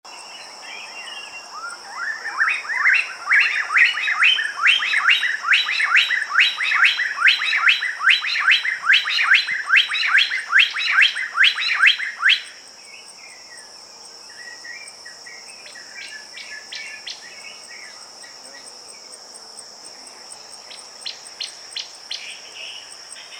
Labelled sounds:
Stone Partridge (Ptilopachus petrosus)
- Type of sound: song
- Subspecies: petrosus
- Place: Shai Hills Reserve, Ghana
- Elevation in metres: 80
- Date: 2016-04-19